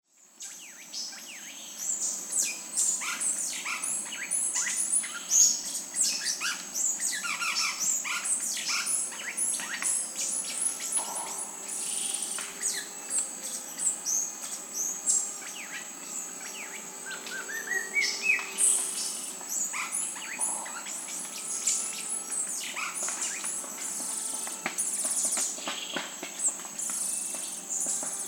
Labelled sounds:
Lemon-spectacled Tanager (Chlorothraupis olivacea)
- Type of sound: song
- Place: Esmeraldas: Awacachi Biological Corridor, Río Bogotá area, Ecuador
- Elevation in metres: 100